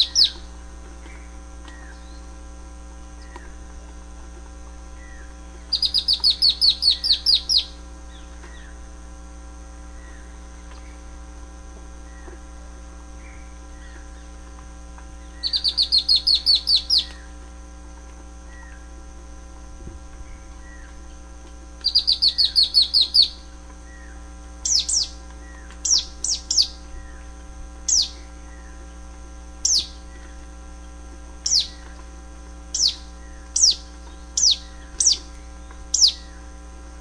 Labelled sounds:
Black-throated Antbird (Myrmophylax atrothorax)